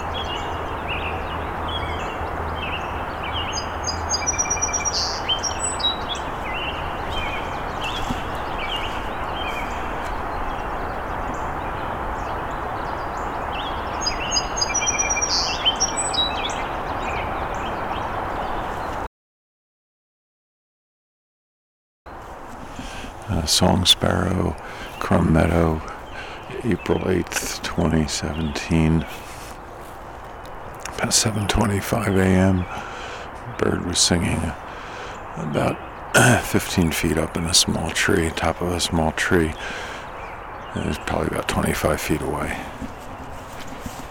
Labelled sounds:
Song Sparrow (Melospiza melodia)
- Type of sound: song